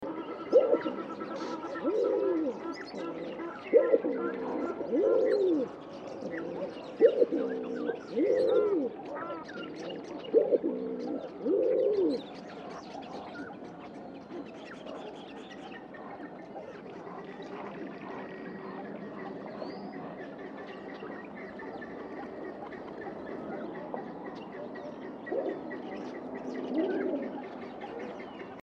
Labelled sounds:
Speckled Pigeon (Columba guinea)
- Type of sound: call
- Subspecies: phaeonota
- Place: Wakkerstroom Marsh, Pixley Ka Seme Local Municipality, Eastvaal District Council, Mpumalanga, South Africa
- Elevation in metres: 1800
- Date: 2019-11-05 05:50